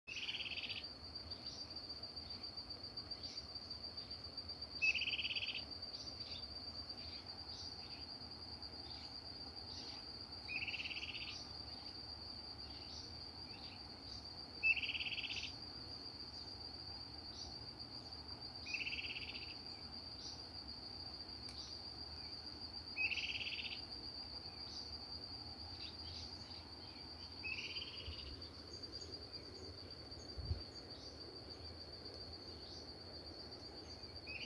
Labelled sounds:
Bran-colored Flycatcher (Myiophobus fasciatus)
- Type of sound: call
- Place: Finca El Placer, El Rosario, Caldas, Colombia
- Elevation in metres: 1300
- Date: 2022-11-29 07:00
- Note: Calling from dense scrub on mountainside in am área of Natural succession